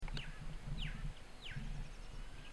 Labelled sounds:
Gilbert's Whistler (Pachycephala inornata)
- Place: Terrick Terrick National Park, Victoria, Australia
- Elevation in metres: 160
- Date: 2020-07-07 16:00
- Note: A bird calling from sparse trees next to Mt Terrick Terrick. It sounds to me like it could be a Gilbert's Whistler